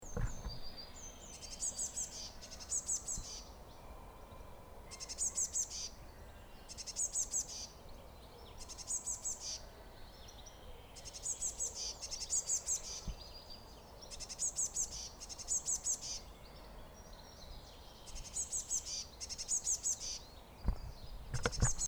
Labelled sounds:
Eurasian Blue Tit (Cyanistes caeruleus)
- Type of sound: call
- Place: Great Britain (near Bowston), Cumbria, England, United Kingdom
- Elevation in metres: 70
- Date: 2019-04-20 08:00
- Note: Bird calling from woodland/garden edge